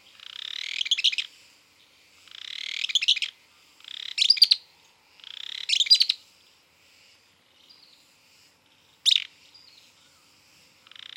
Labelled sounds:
Tawny-crowned Pygmy Tyrant (Euscarthmus meloryphus)
- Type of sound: song